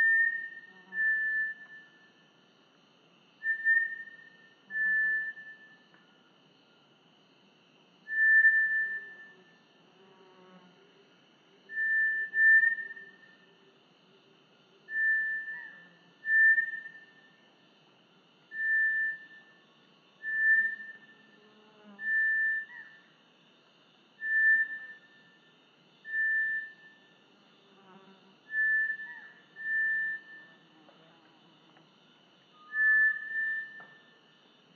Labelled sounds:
Cinereous Tinamou (Crypturellus cinereus)
- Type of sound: song